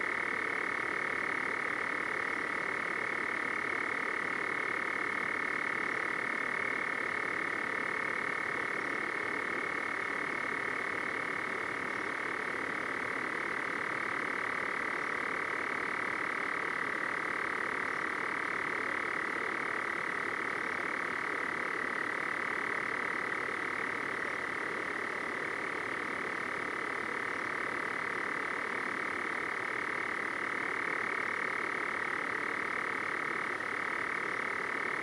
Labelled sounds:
Long-tailed Nightjar (Caprimulgus climacurus)
- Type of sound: song